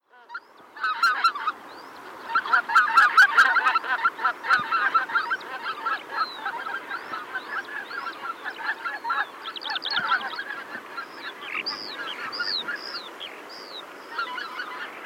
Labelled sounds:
Greater White-fronted Goose (Anser albifrons)
- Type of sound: call, flight call
- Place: Hjälstaviken, Sweden
- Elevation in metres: 15
- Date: 2021-03-27 10:30
- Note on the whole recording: Small flock over stubble fields